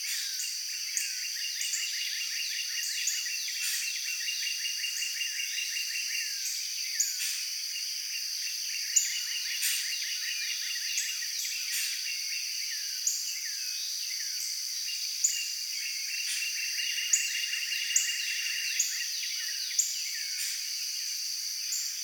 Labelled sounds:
Northern Cardinal (Cardinalis cardinalis)
- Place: Hendrix Habitat - Fairview, Williamson County, Tennessee, United States
- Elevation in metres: 260
- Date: 2020-07-21 05:30